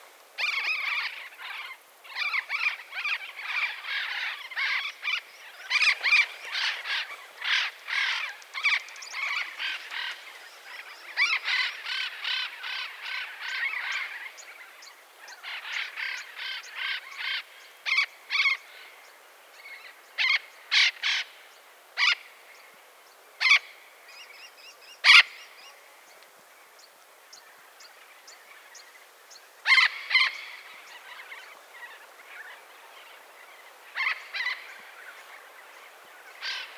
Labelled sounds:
Yellow-eared Parrot (Ognorhynchus icterotis)
- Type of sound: flight call
- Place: Área La Ceja/Toche, Hacienda Las Cruces, Colombia
- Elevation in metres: 2600
- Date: 2020-08-06 17:45
- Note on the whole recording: 7 birds flying over